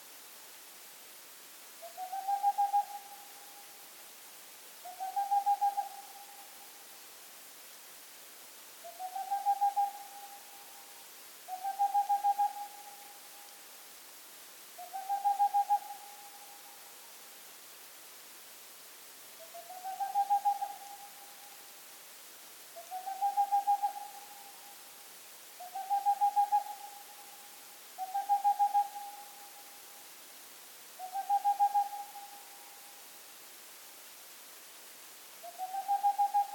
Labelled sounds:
Boreal Owl (Aegolius funereus)
- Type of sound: song